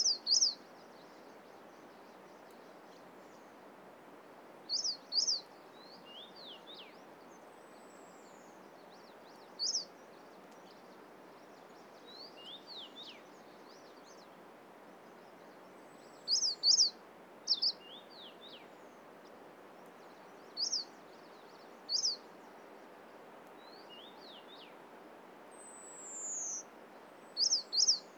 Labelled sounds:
Hume's Leaf Warbler (Phylloscopus humei)